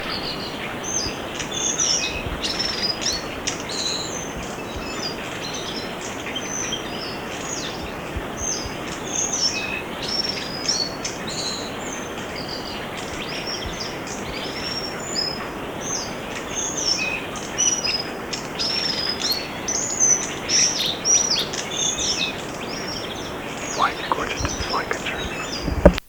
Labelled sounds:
White-gorgeted Flycatcher (Anthipes monileger)
- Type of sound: song
- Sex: male
- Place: Bach Ma National Park, Vietnam
- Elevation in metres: 1000
- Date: 2000-04-28
- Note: A more chattering type of song